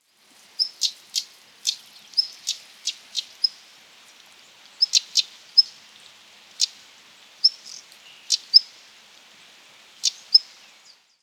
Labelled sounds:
European Stonechat (Saxicola rubicola)
- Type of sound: call
- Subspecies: rubicola
- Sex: male
- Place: Serranía de Ronda (near Gaucín), Málaga, Andalucía, Spain
- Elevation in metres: 200
- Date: 2016-03-21 15:00